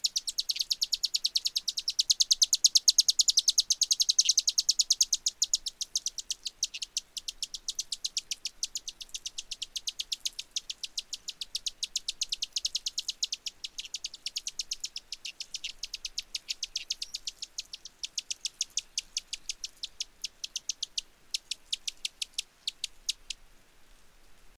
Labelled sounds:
Tawny Tit-Spinetail (Sylviorthorhynchus yanacensis)